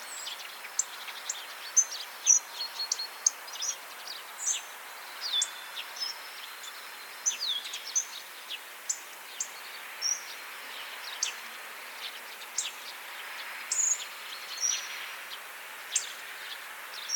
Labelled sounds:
Hawfinch (Coccothraustes coccothraustes)